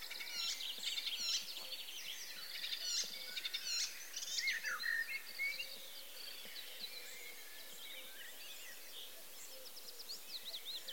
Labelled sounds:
Icterine Warbler (Hippolais icterina)
- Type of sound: song